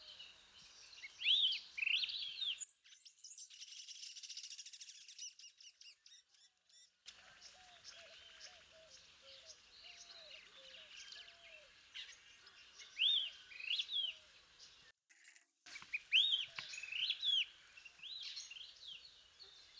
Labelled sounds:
Pileated Flycatcher (Xenotriccus mexicanus)
- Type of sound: song
- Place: San Pablo Etla, San Pablo Etla, Oaxaca, Mexico
- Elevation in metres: 1700
- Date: 2021-04-13 08:00